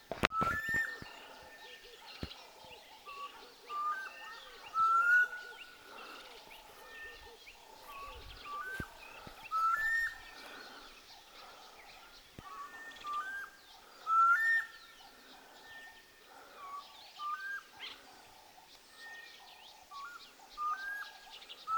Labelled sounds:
Black Cuckoo (Cuculus clamosus)
- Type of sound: call